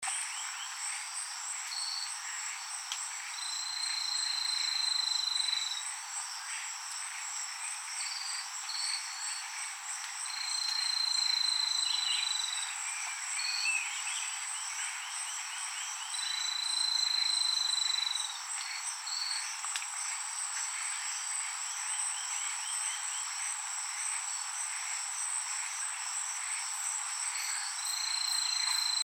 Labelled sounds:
Rufous-necked Puffbird (Malacoptila rufa)
- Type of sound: song
- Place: Porto de Moz, Para, Brazil
- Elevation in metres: 40
- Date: 2012-02-16 07:30